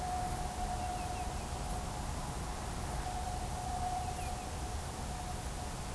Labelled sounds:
Common Greenshank (Tringa nebularia)
- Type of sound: call, flight call, nocturnal flight call
- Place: Aichtal nocmig, Stuttgart, Baden-Württemberg, Germany
- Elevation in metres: 380
- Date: 2023-08-05 04:00